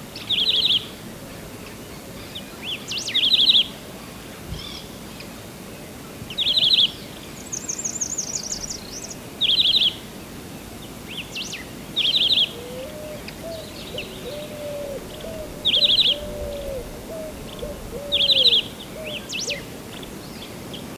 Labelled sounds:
Many-colored Chaco Finch (Saltatricula multicolor)
- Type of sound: song